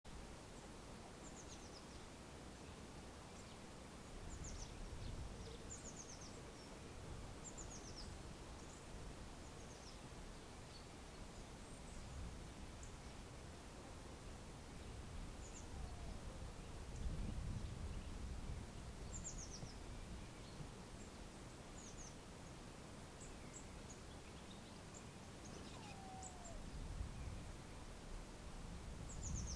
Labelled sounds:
Eurasian Blue Tit (Cyanistes caeruleus)
- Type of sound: call
- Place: rivera del huéznar, sierra norte, sevilla, andalucía, Spain
- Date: 2015-01-16